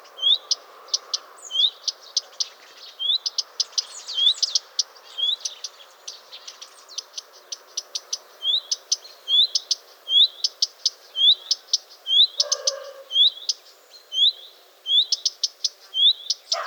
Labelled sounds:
Common Redstart (Phoenicurus phoenicurus)
- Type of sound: alarm call, call
- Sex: male
- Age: adult
- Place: Fay-en-Montagne, Jura, Bourgogne-Franche-Comté, France
- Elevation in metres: 550
- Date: 2020-07-23 10:30